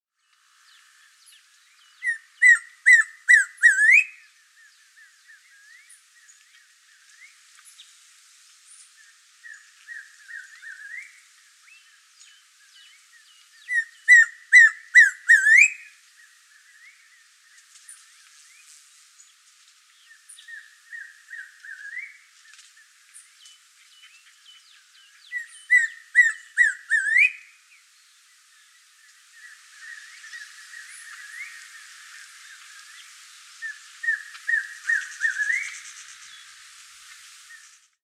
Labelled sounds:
Watkins's Antpitta (Grallaria watkinsi)
- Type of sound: song
- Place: Macara - Sozoranga, Loja, Ecuador
- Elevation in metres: 600
- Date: 1993-12-22
- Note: ID certainty 100%. (Archiv. tape 23 side B track 21 seq. A)